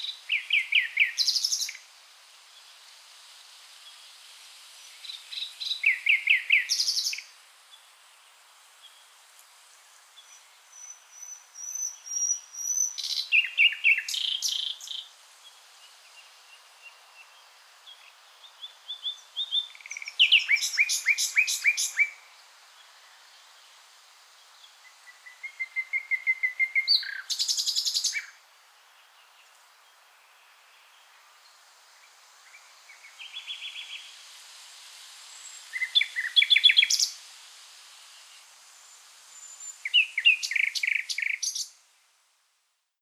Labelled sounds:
Common Nightingale (Luscinia megarhynchos)
- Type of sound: song